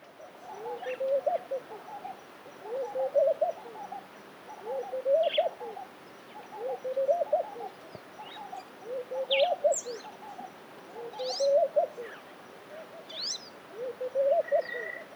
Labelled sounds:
Laughing Dove (Spilopelia senegalensis)
- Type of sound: song
- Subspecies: senegalensis
- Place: Simal, Fatick, Senegal
- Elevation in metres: 10
- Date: 2018-12-21 07:30